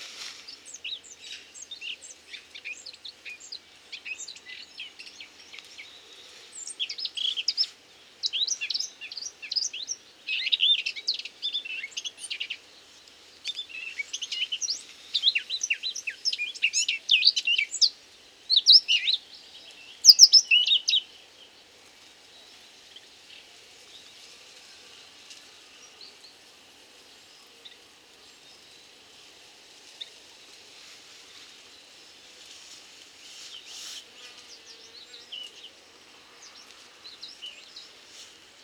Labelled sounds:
Eurasian Blackcap (Sylvia atricapilla)